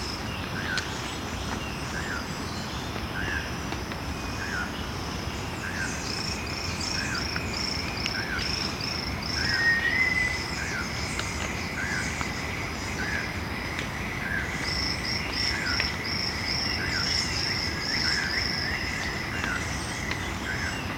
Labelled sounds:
Little Tinamou (Crypturellus soui)
- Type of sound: duet